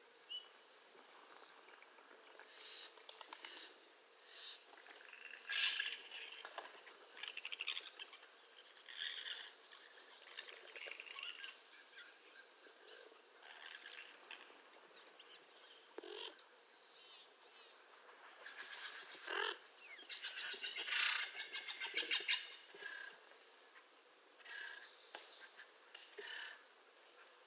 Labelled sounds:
Steller's Jay (Cyanocitta stelleri)
- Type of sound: call